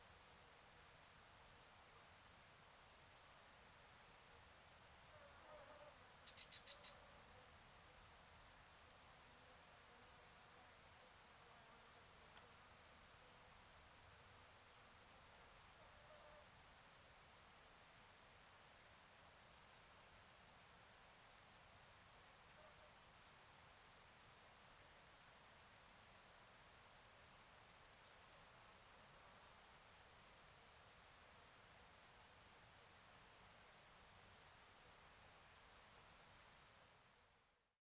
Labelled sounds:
White-rumped Swift (Apus caffer)
- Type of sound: begging call